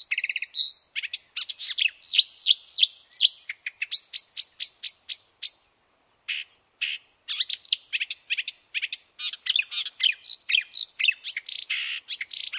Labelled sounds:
Marsh Warbler (Acrocephalus palustris)